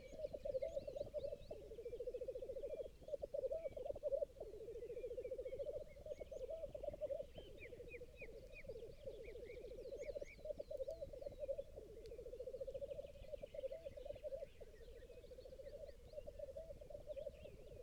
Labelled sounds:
Black Grouse (Lyrurus tetrix)